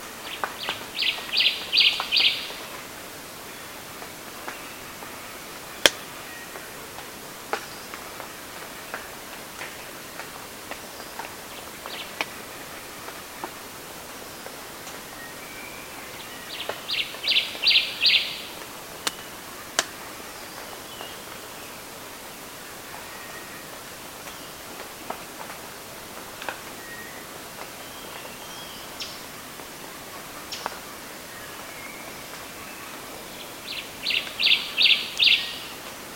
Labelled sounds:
Evergreen Forest Warbler (Bradypterus lopezi)
- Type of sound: song
- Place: Dibililo camp, Mafwemiro forest, Mpwapwa, Dodoma Region, Tanzania
- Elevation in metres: 1972
- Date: 2019-06-23 06:49